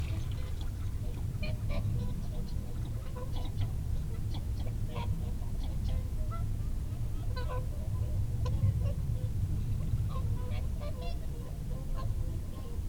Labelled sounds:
Whooper Swan (Cygnus cygnus)
- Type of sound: call, flight call
- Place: Caerlaverock WWT, Dumfriesshire, Scotland, United Kingdom
- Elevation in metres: 10
- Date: 2022-02-04 06:53